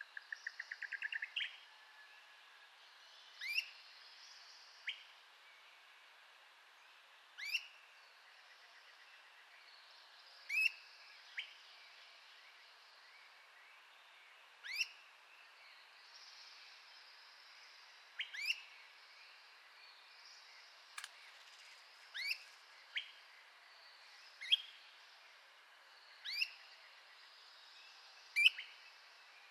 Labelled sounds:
Nutting's Flycatcher (Myiarchus nuttingi)
- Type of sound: dawn song